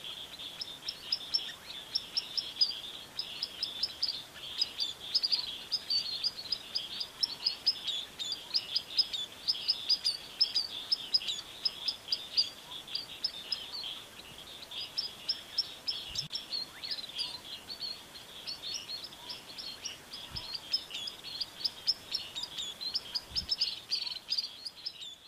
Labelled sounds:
Three-banded Plover (Charadrius tricollaris)
- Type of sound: call
- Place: Port Alfred, Western District, Eastern Cape, South Africa
- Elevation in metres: 10
- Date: 2018-08-12 09:00
- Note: A single bird seen calling from a little island in the middle of a shallow water pan in late winter